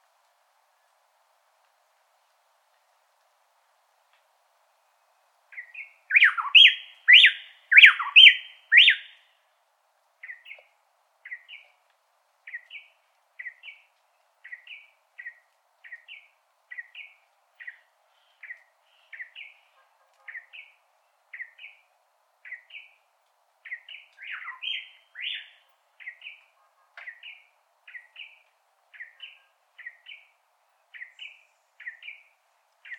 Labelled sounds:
Plain-tailed Wren (Pheugopedius euophrys)